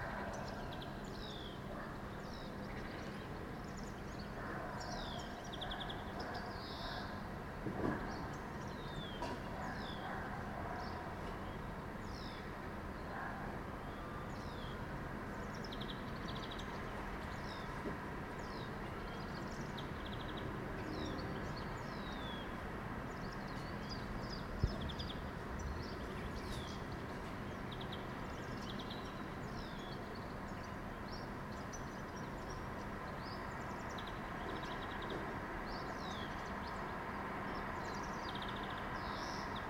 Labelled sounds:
European Greenfinch (Chloris chloris)